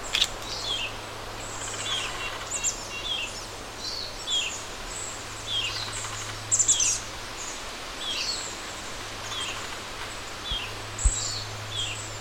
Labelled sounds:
Purple Finch (Haemorhous purpureus)
- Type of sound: call